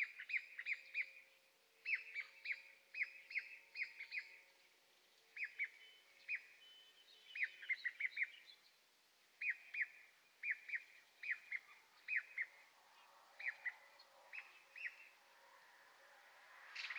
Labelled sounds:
Masked Laughingthrush (Pterorhinus perspicillatus)
- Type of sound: call